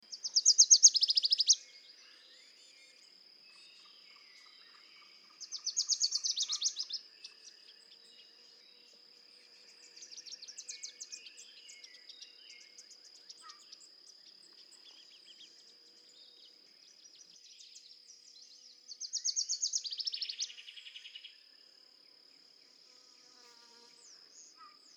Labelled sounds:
Wilson's Warbler (Cardellina pusilla)
- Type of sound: call, song
- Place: Lake Cormorant, DeSoto County, Mississippi, United States
- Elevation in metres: 60
- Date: 2016-05-22 09:30
- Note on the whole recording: Seen in dense understory of bottomland hardwood stand. In between levee and MS River